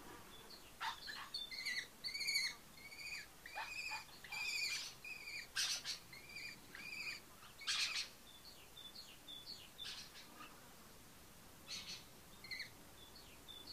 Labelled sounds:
Lesser Kestrel (Falco naumanni)